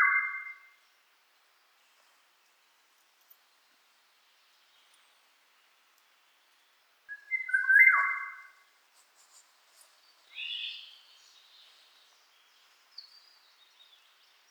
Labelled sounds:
Eurasian Golden Oriole (Oriolus oriolus)